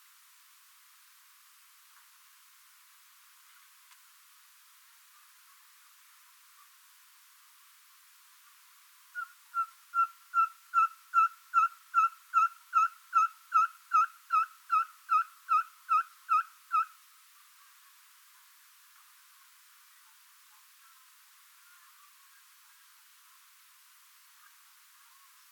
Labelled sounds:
Ferruginous Pygmy Owl (Glaucidium brasilianum)
- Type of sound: song